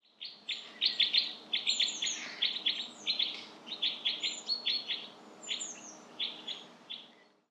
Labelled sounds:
Red Crossbill (Loxia curvirostra)
- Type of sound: flight call
- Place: Baggböle, Umeå, Västerbottens län, Sweden
- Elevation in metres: 10
- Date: 2024-04-04 09:30